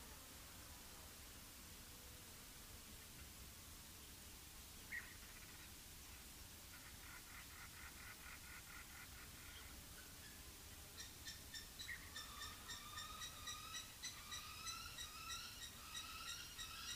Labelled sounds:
Common Kestrel (Falco tinnunculus)